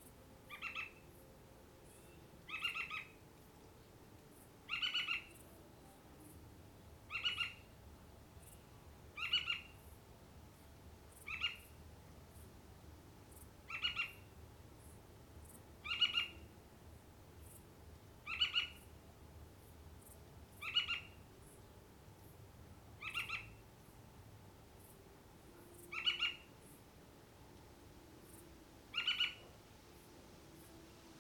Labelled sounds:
Eurasian Golden Oriole (Oriolus oriolus)